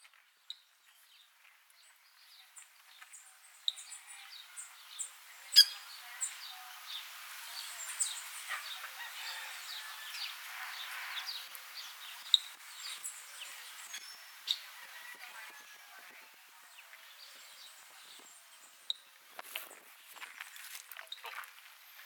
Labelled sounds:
Yellow-shouldered Blackbird (Agelaius xanthomus)
- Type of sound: call
- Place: Marina Meridional (near Mayagüez), Algarrobos, Mayagüez, Puerto Rico
- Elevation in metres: 0
- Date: 2023-02-20 14:00